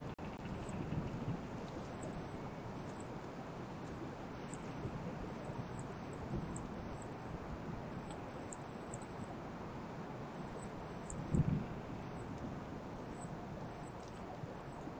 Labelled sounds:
Great Tit (Parus major)
- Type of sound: call
- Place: Dahme-Spreewald (near Heidesee), Brandenburg, Germany
- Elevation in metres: 40
- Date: 2015-02-16 07:25